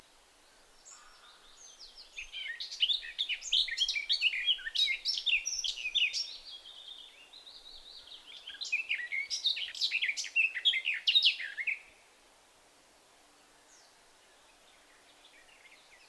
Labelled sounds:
Garden Warbler (Sylvia borin)
- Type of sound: song
- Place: Sjömyra, Delsbo, Hälsingland, Sweden
- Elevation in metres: 50
- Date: 2019-05-31 06:05